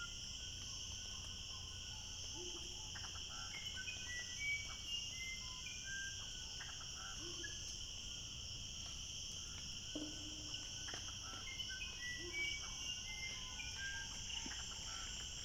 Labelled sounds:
Musician Wren (Cyphorhinus arada)
- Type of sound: song